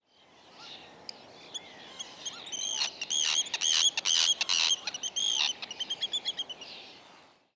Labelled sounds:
Arctic Tern (Sterna paradisaea)
- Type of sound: alarm call, flight call
- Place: Haeska, Haapsalu City, Lääne maakond, Estonia
- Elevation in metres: 0
- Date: 2021-06-03 05:30
- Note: Keea-rik calls. HPF